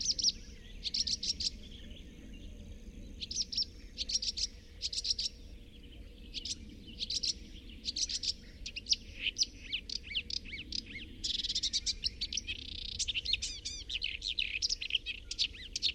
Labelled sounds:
Marsh Warbler (Acrocephalus palustris)
- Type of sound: song